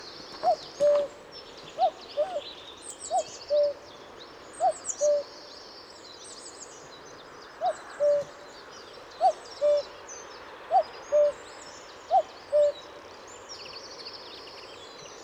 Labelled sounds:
Common Cuckoo (Cuculus canorus)
- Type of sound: song
- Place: Arrondissement de Quimper (near Plogoff), Finistere, Brittany, France
- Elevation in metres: 0
- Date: 2024-04-18 07:30